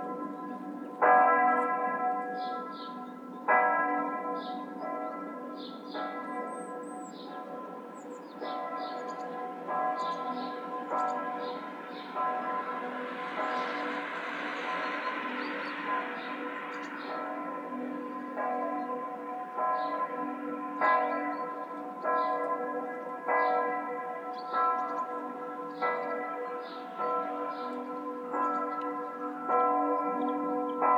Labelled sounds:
House Sparrow (Passer domesticus)
- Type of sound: call